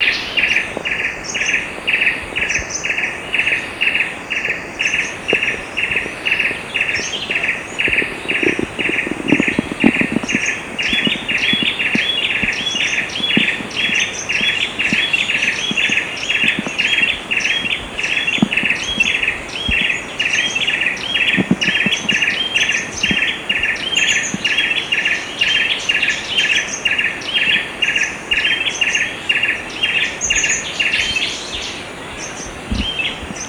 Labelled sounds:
Yellow-eared Barbet (Psilopogon australis)
- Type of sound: song
- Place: Carita, West Java, Indonesia
- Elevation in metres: 240
- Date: 1996-03-31